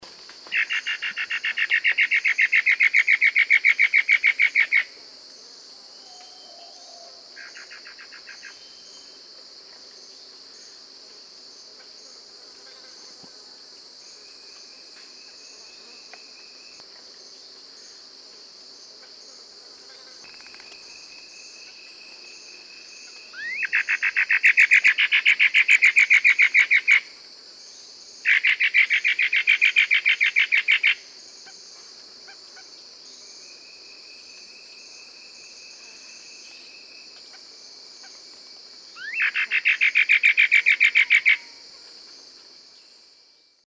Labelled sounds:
Black Antbird (Cercomacroides serva)
- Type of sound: call
- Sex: male
- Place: Rio Javarí, AM. Reserva Natural Palmarí, Brazil
- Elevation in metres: 80
- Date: 2003-09-21 11:20
- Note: At tree fall in terra firme forest